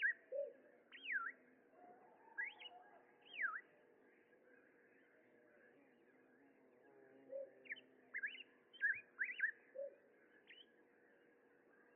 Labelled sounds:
Russet-crowned Motmot (Momotus mexicanus)
- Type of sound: call